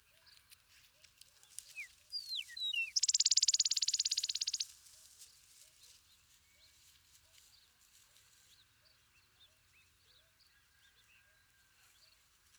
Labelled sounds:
Eastern Meadowlark (Sturnella magna)
- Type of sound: call, song
- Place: San agustin Etla, Pequeña colina, Mexico
- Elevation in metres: 1700
- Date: 2021-03-15 07:30